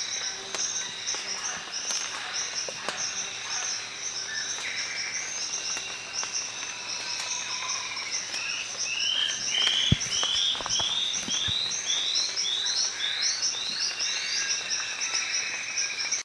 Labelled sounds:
Xingu Scale-backed Antbird (Willisornis vidua)
- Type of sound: song